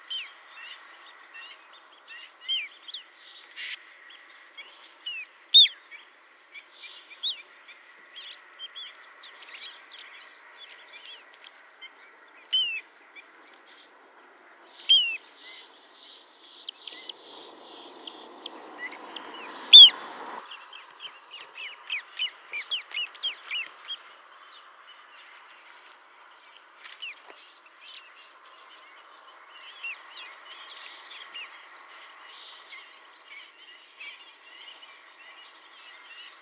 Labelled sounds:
Little Ringed Plover (Charadrius dubius)
- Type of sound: alarm call, call, flight call, various calls
- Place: Saint-Laurent-d'Aigouze, Gard, Occitanie, France
- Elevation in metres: 0
- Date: 2017-07-30 06:30